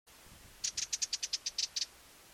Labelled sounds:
Sardinian Warbler (Curruca melanocephala)
- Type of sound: call
- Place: arroyo algarbe, hinojos, huelva, andalucía, Spain
- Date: 2015-12-10